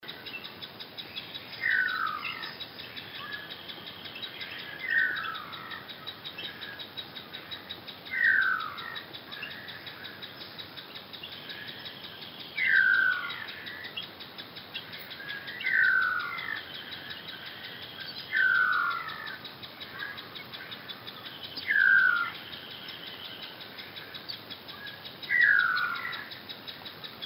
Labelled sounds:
Giant Antshrike (Batara cinerea)
- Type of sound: call
- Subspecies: cinerea
- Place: Alto Ribeira State Park (PETAR), São Paulo State, Brazil
- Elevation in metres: 550
- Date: 2012-11-06 07:00